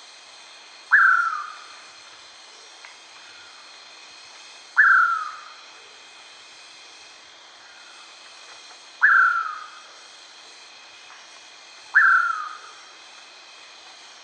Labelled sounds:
Ocellated Poorwill (Nyctiphrynus ocellatus)
- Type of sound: song